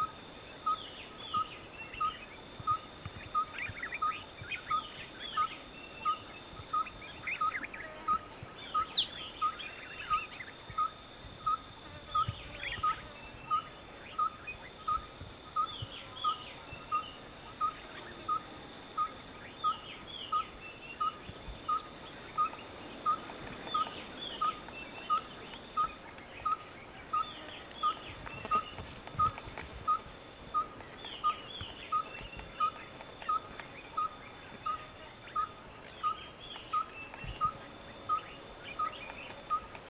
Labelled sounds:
Yellow-fronted Tinkerbird (Pogoniulus chrysoconus)
- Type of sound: song